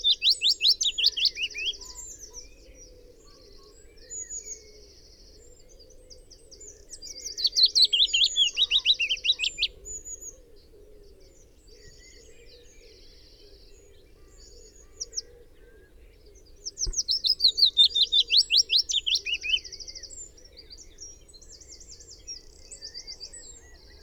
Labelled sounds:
Willow Warbler (Phylloscopus trochilus)
- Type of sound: song